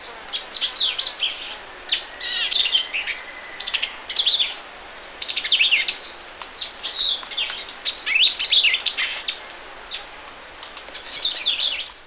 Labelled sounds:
White-eyed Vireo (Vireo griseus)
- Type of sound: song
- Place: Felipe Carillo, Quintana Roo, Mexico
- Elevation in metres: 0
- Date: 1998-11-18 09:00
- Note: ID certainty 100%. (Archiv. tape 70 side A track 50 seq. A)